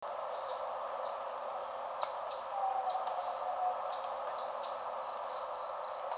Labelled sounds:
Yellow-legged Tinamou (Crypturellus noctivagus)
- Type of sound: song
- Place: Bertioga, São Paulo, Brazil
- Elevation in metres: 10
- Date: 2021-11-07 08:00